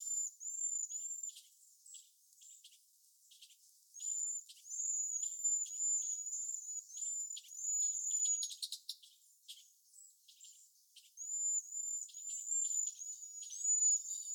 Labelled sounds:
Cedar Waxwing (Bombycilla cedrorum)
- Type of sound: call
- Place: San Mateo Río Hondo, San Mateo Río Hondo, Oaxaca, Mexico
- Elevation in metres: 2500
- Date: 2021-02-11 08:30